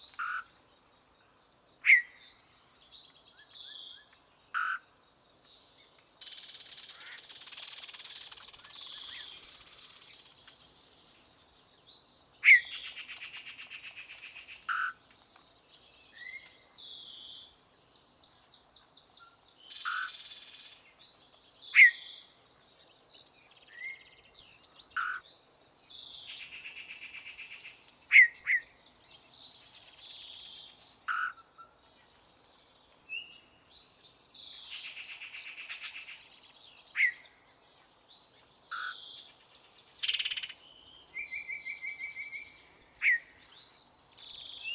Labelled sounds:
Yellow-breasted Chat (Icteria virens)
- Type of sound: song